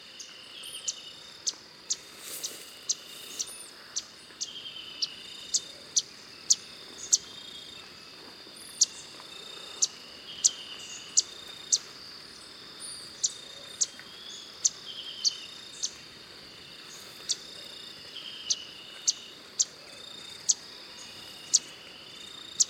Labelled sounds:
Blackburnian Warbler (Setophaga fusca)
- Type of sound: call
- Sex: male
- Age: adult
- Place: Plataforma, San Martin, Peru
- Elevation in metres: 1600
- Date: 2022-11-09 07:00